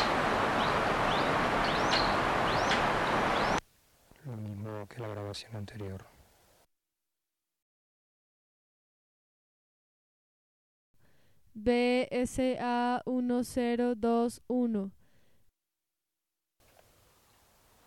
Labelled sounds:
Sickle-winged Guan (Chamaepetes goudotii)